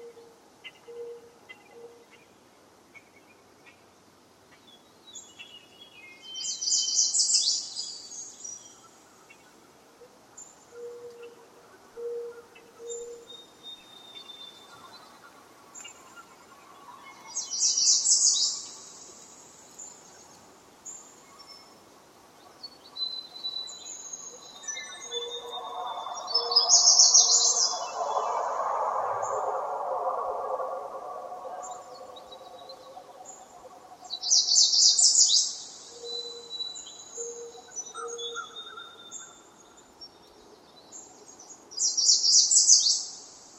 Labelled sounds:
American Yellow Warbler (Setophaga aestiva)